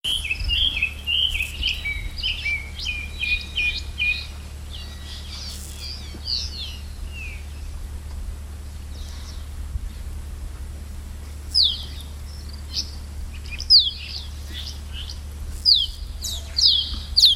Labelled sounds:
African Thrush (Turdus pelios)
- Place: Bakoumba, Lekoko, Haut-Ogooue, Gabon
- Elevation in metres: 600
- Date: 2021-08-28 11:24
- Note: In open area